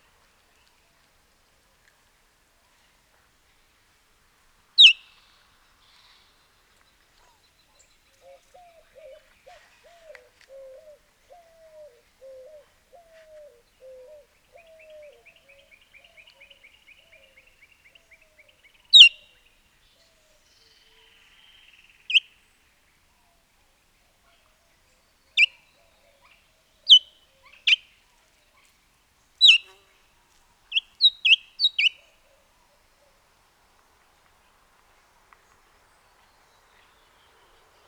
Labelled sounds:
Streak-backed Oriole (Icterus pustulatus)
- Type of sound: call